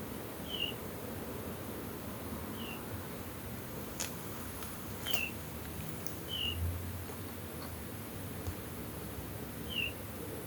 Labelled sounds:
European Golden Plover (Pluvialis apricaria)
- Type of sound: flight call
- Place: Nieuw-Vennep, Haarlemmermeer, Noord-Holland, Netherlands
- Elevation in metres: 0
- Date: 2022-07-19 00:00